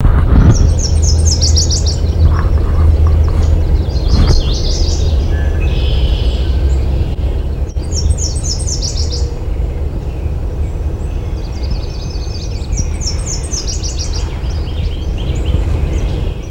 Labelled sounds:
Nashville Warbler (Leiothlypis ruficapilla)
- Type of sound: song
- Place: Michigan, Pte. Mouillee SGA, United States
- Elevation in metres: 175
- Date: 2007-05-01